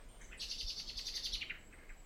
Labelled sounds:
Common Blackbird (Turdus merula)
- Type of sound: alarm call
- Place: Christiansø, Ertholmene, Capital Region of Denmark, Denmark
- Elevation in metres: 10
- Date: 2020-09-28 08:29
- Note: Filter: Noise redution. This day there was on the island: 100.000 Song Thrush (Turdus philomelos). 4.000 Common Blackbird (Turdus merula). 12.000 European Robin (Erithacus rubecula). 3.000 Goldcrest (Regulus regulus)